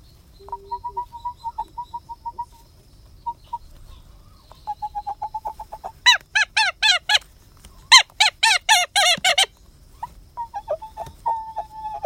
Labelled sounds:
White-necked Petrel (Pterodroma cervicalis)
- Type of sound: call